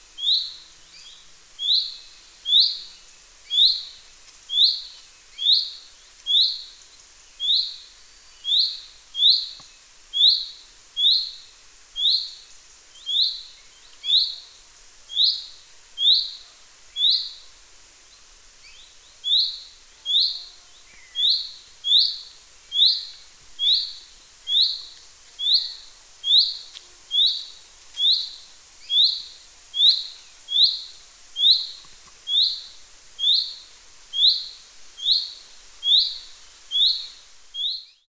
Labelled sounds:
Common Chiffchaff (Phylloscopus collybita)
- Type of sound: call